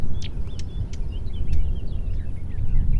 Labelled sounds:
Marsh Warbler (Acrocephalus palustris)
- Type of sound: flight call
- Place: Hoofdader k1b, Meijendel, Wassenaar, ZH, Netherlands
- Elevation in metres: 0
- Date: 2016-06-10 12:30
- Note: agitated flight call caused by my presence